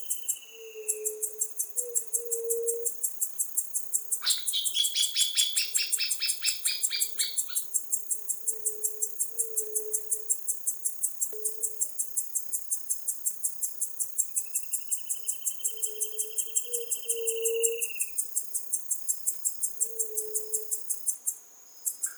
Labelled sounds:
Planalto Woodcreeper (Dendrocolaptes platyrostris)
- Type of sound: call